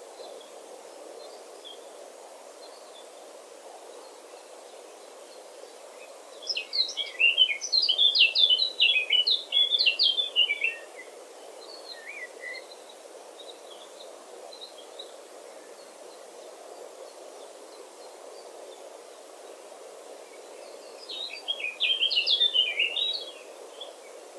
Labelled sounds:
Eurasian Blackcap (Sylvia atricapilla)
- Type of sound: song